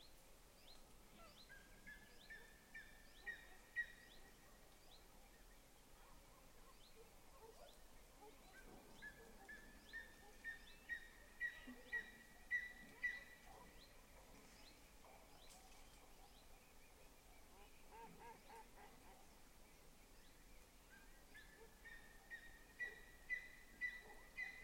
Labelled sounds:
Greater Spotted Eagle (Clanga clanga)
- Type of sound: call